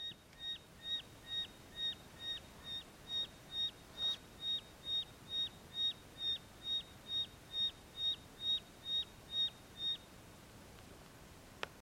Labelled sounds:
Karoo Eremomela (Eremomela gregalis)
- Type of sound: call
- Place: Aberdeen Plain, Western District, Eastern Cape, South Africa
- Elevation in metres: 750
- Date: 2015-07-05 13:30
- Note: Bird seen calling from a low shrub in the middle of the Karoo